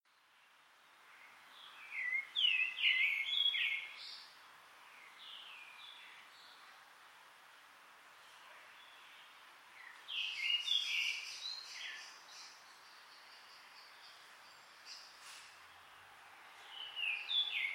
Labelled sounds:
Abyssinian Thrush (Turdus abyssinicus)
- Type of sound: call, song
- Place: Westlands, Nairobi, Kenya
- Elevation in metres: 1700
- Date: 2015-03-27 06:00
- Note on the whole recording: Several birds singing and calling at dawn, in hotel garden. Same site and date as XC233200 but mostly different birds